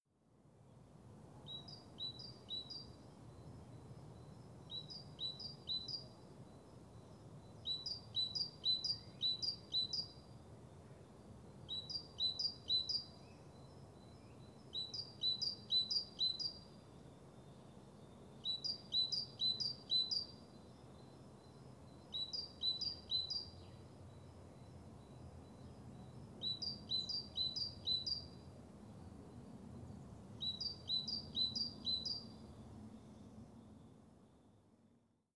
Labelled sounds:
Great Tit (Parus major)
- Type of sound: song
- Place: Arnhem, Arnhem, Gelderland, Netherlands
- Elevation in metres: 10
- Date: 2017-04-06 07:03